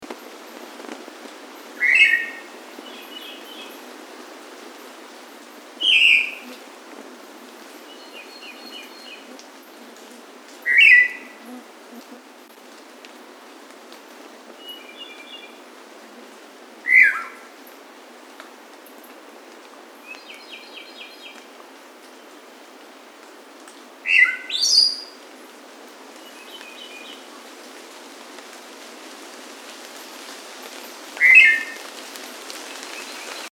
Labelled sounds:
Amami Thrush (Zoothera major)
- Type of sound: song
- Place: Yuwandake area, Amami Island, Japan
- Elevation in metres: 550
- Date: 2013-06-16 08:44
- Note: Singing from mid-canopy in deciduous forest. Same individual as on XC155984, after playback. [Second bird singing in the background?]